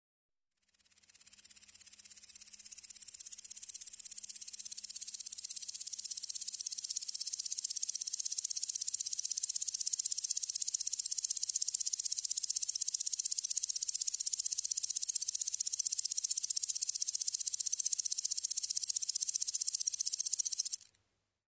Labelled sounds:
Common Green Grasshopper (Omocestus viridulus)
- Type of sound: song
- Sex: male
- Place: Lunteren, Ede, Gelderland, Netherlands
- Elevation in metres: 30
- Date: 1993-06-06 16:30